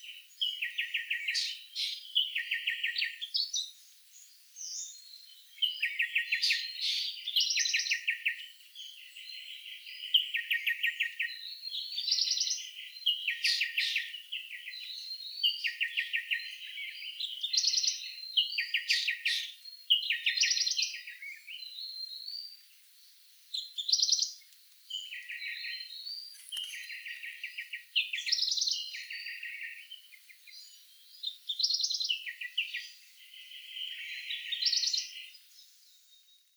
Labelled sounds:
Grey-crowned Warbler (Phylloscopus tephrocephalus)
- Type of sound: song